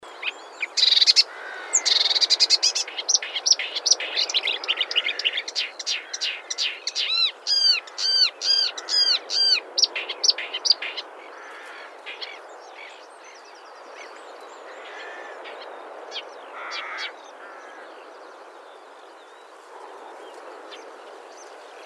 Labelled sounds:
Marsh Warbler (Acrocephalus palustris)
- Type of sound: song
- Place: Kelling Water Meadows, Norfolk, England, United Kingdom
- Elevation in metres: 0
- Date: 2021-06-13 04:40